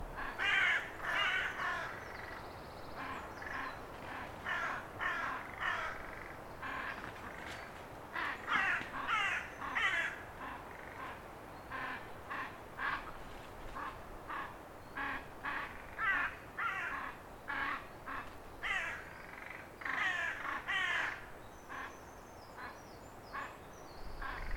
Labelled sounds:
Hooded Crow (Corvus cornix)
- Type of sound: alarm call, call
- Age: adult
- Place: Kinloch, Isle of Rum, Scotland, United Kingdom
- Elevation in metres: 20
- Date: 2021-05-06 08:49
- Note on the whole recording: Hooded crows mobbing a raven perched in trees